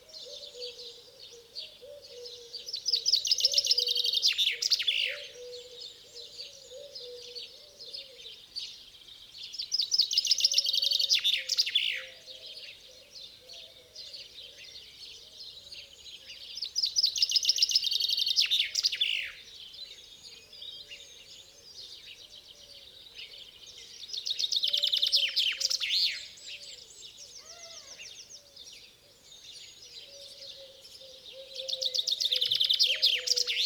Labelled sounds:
Common Chaffinch (Fringilla coelebs)
- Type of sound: song
- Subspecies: coelebs
- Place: Ryedale District, (near Helperthorpe), North Yorkshire, England, United Kingdom
- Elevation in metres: 80
- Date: 2020-04-25 05:57